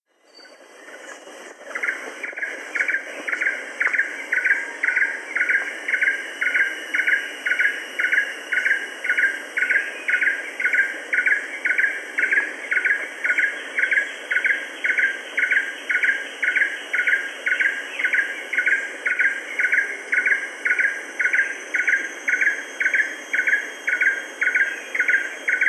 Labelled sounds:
Blue-eared Barbet (Psilopogon duvaucelii)
- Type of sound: song
- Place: Trail to Krung Ching Waterfall, Khao Luang National Park, Thailand
- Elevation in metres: 300
- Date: 2014-05-21 10:00